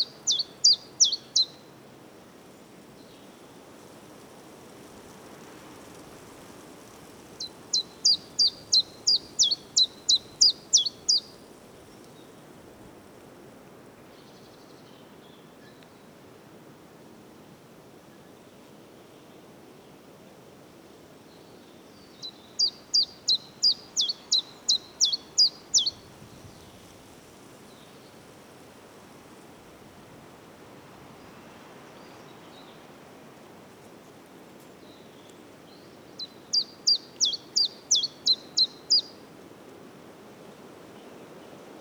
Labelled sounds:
Common Chiffchaff (Phylloscopus collybita)
- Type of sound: song